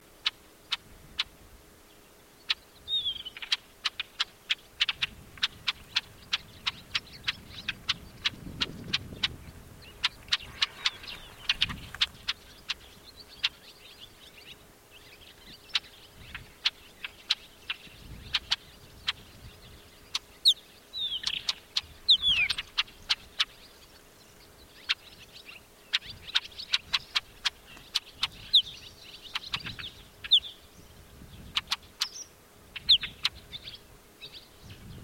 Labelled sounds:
Isabelline Wheatear (Oenanthe isabellina)
- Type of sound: song
- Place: Baganuur, Ulaanbaatar, Mongolia
- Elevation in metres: 1300
- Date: 2017-05-31 09:00